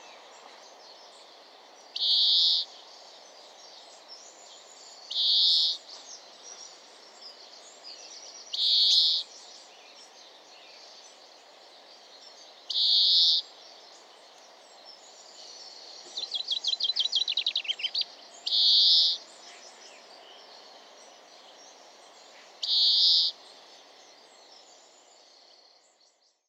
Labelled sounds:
European Greenfinch (Chloris chloris)
- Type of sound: call